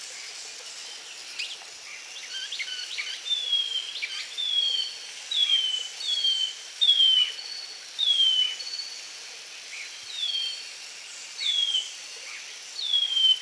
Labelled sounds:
Alagoas Antwren (Myrmotherula snowi)